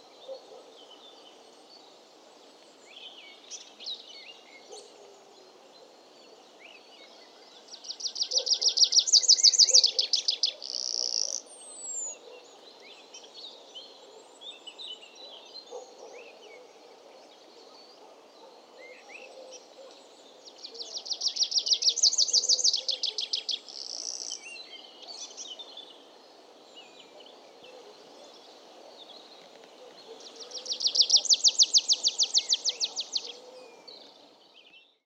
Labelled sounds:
Tree Pipit (Anthus trivialis)
- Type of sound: perched song